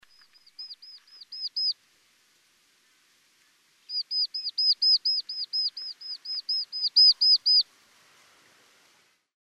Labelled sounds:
Rufous-eared Warbler (Malcorus pectoralis)
- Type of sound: song
- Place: Brandvlei area, Northern Cape, South Africa
- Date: 2017-09-20 10:00